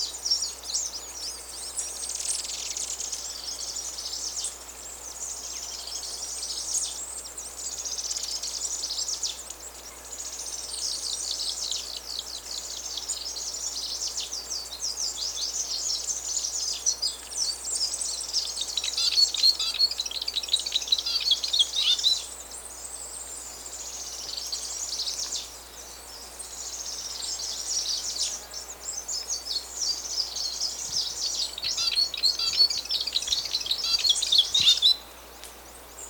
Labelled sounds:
Scarlet-bellied Mountain Tanager (Anisognathus igniventris)
- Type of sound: song